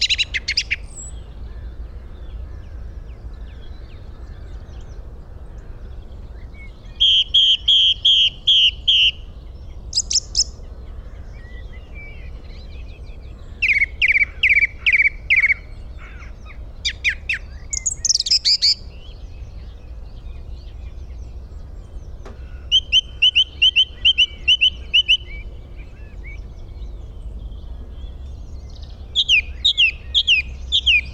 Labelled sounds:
Song Thrush (Turdus philomelos)
- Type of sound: song